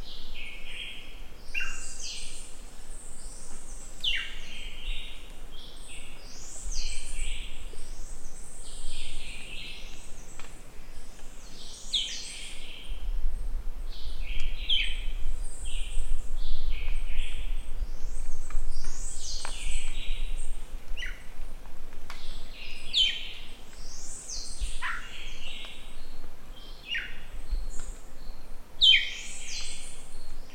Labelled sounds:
Pearly-eyed Thrasher (Margarops fuscatus)
- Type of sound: song